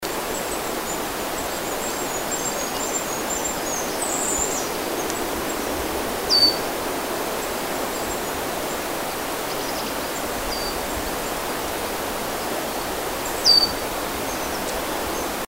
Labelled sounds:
Coal Tit (Periparus ater)
- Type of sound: call
- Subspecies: ater
- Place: Plateau de Beille, Pech, Midi-Pyrenees, France
- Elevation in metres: 1800
- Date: 2011-05-15
- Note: Two birds making quiet contact calls as they moved through pine boughs before calling a louder single note